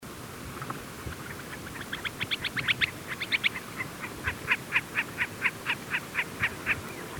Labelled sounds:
Noble Snipe (Gallinago nobilis)
- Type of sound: call
- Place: Cotopaxi: Lagunas de Anteojos, Ecuador
- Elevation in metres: 4000
- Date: 1991-01-07 5:00